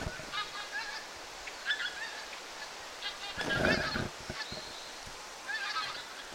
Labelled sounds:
Pink-footed Goose (Anser brachyrhynchus)
- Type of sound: flight call
- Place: Holkham Pines, United Kingdom
- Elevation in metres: 10
- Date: 2020-10-23 07:50